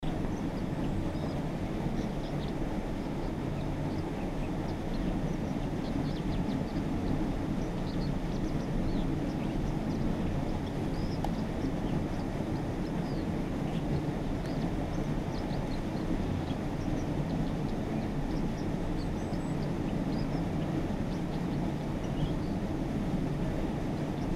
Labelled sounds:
White-throated Dipper (Cinclus cinclus)
- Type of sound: song
- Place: Zandvoort, Zandvoort, Noord-Holland, Netherlands
- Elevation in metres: 10
- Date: 2015-12-29 12:00